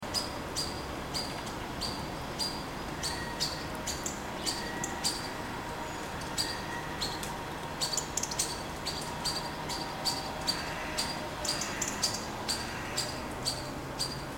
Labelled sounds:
European Pied Flycatcher (Ficedula hypoleuca)
- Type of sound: call
- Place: Nantes, Loire-Atlantique, Pays de la Loire, France
- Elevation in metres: 40
- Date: 2020-08-17 09:00